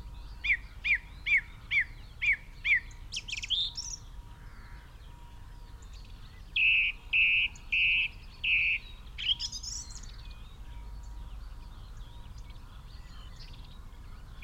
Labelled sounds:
Song Thrush (Turdus philomelos)
- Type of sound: song